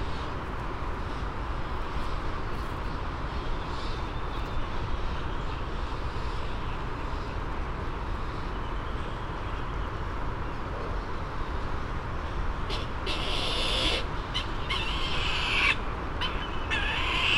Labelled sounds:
Bonin Petrel (Pterodroma hypoleuca)